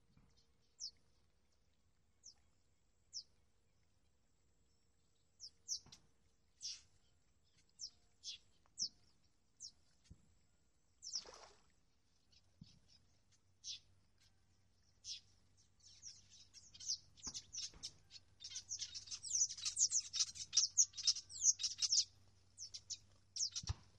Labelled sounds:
Black-headed Weaver (Ploceus melanocephalus)